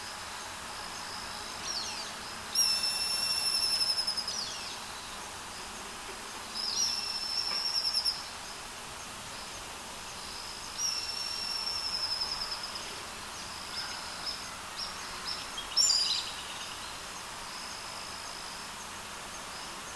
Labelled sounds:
White-rumped Hawk (Parabuteo leucorrhous)
- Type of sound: alarm call, call
- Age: adult, juvenile
- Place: São Cristóvão do Sul, Santa Catarina, Brazil
- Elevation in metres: 1000
- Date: 2020-10-02 16:05
- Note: 2 juvenis próximo do ninho pedindo alimento para os adultos